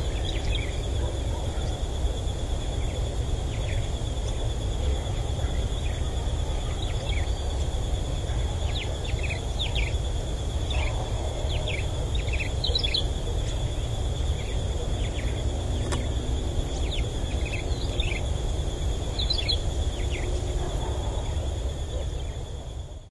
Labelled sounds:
Tawny-headed Swallow (Alopochelidon fucata)
- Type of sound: song